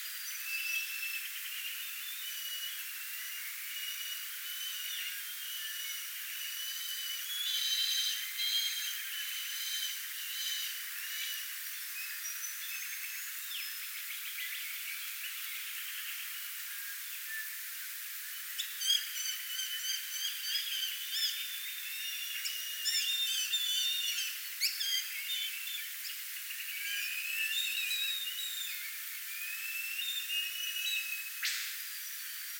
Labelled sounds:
Square-tailed Kite (Lophoictinia isura)
- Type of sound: call